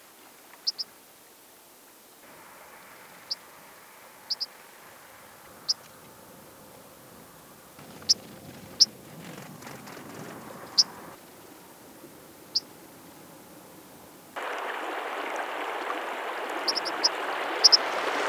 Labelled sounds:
American Dipper (Cinclus mexicanus)
- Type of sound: call
- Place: Ice Cut, North Slope, Alaska, United States
- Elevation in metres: 340
- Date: 2023-05-07 09:00